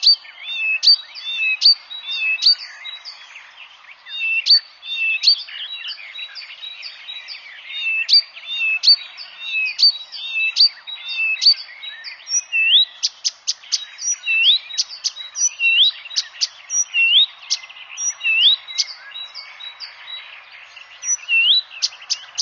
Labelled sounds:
Blyth's Reed Warbler (Acrocephalus dumetorum)